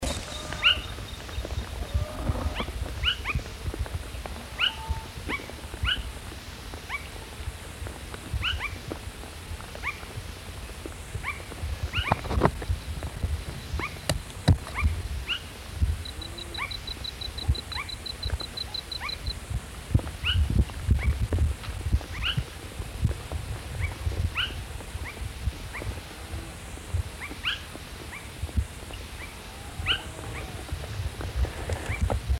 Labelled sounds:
Blackish Tapaculo (Scytalopus latrans)
- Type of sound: call
- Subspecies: subcinereus
- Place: Azuay: se-slope Cerro Quillotuñi, Ecuador
- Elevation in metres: 2600
- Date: 1998-11-13 15:40